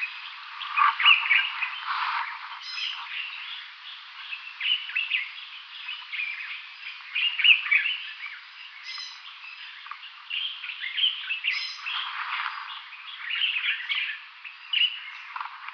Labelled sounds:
Dark-capped Bulbul (Pycnonotus tricolor)
- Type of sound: call